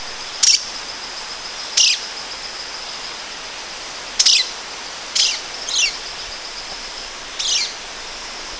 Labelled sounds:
Black-capped Foliage-gleaner (Philydor atricapillus)
- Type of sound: song
- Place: Ilhabela, São Paulo, Brazil
- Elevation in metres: 190
- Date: 2013-12-16 08:30